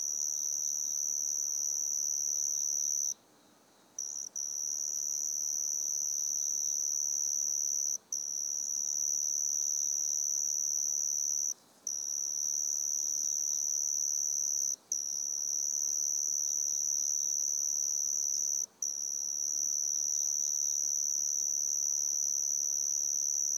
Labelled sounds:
Polionemobius taprobanense
- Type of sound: calling song